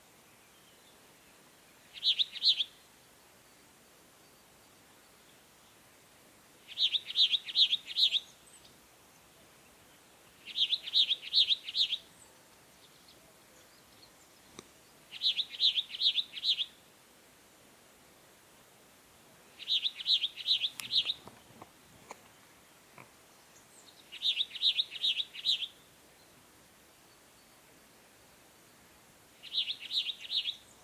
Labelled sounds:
Sombre Tit (Poecile lugubris)
- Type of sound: song